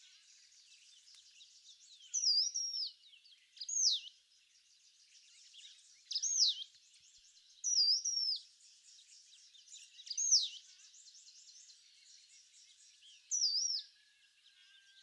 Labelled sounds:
Greenish Elaenia (Myiopagis viridicata)
- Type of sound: dawn song